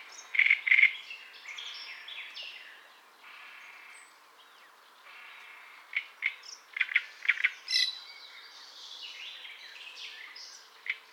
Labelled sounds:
Great Reed Warbler (Acrocephalus arundinaceus)